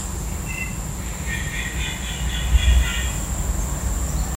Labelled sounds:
Bornean Black Magpie (Platysmurus aterrimus)
- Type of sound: call
- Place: Stapok area of Batu Kawa, Bahagian Kuching, Sarawak, Malaysia
- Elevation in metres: 20
- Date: 2018-10-14 10:44
- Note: Bird was calling from dense undergrowth by roadside. Since there are no dense primary forests nearby it would be most likely that this bird (not sure one or in a group) was simply visiting the area. Recording was amplified. Same bird as XC438454, XC438587, and XC438589. After this cut there was silence, hence it would be likely that the bird moved on from the area